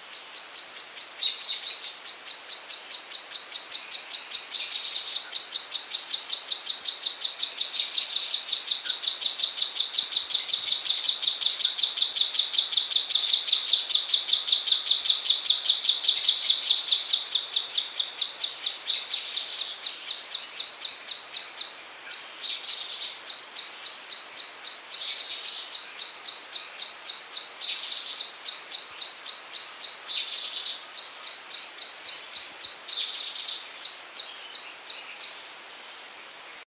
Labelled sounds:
Plain-winged Woodcreeper (Dendrocincla turdina)
- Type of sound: song